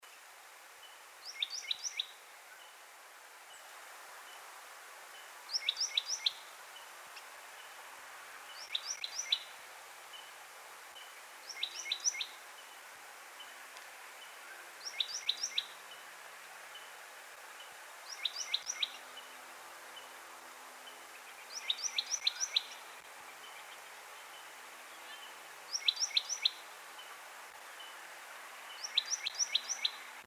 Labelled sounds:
Oak Titmouse (Baeolophus inornatus)
- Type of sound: song
- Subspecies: inornatus
- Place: Olancha Pass Trail, Inyo, California, United States
- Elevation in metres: 2200
- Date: 1995-05-19
- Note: kernensis of Grinnell & Miller, included in nominate by Cicero (1996); individual No 1 recorded today, 2nd recording; looked like Oak (bill rather swollen; brownish cast to crest); vocalizations after some squeaking by me